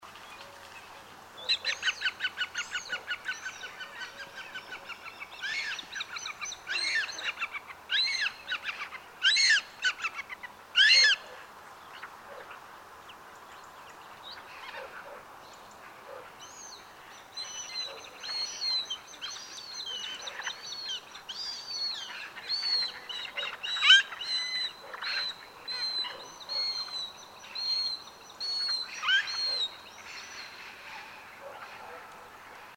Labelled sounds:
Western Marsh Harrier (Circus aeruginosus)
- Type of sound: flight call
- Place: Estany d'Ivars-Vilasana, El Pla d'Urgell, Catalunya, Spain
- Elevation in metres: 240
- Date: 2019-02-01 12:30
- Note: Four individuals flying over the reed bed. A female, a male and a couple of individuals not identified